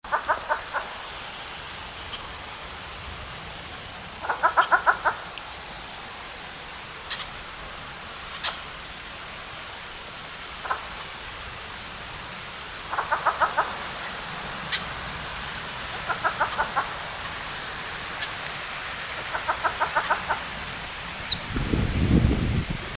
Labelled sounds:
Sooty Grouse (Dendragapus fuliginosus)
- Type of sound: call
- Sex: female
- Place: Coleville, Mono County, California, United States
- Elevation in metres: 2500
- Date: 2018-06-20 11:30
- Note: Female about 25ft away with 4 juveniles nearby. On edge of large Aspen stand within montane shrubland